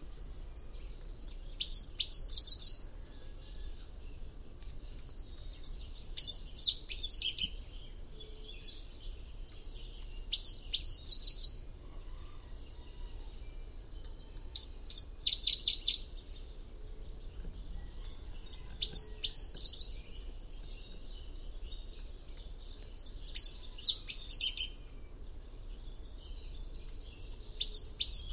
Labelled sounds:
Rusty-crowned Ground Sparrow (Melozone kieneri)
- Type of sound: song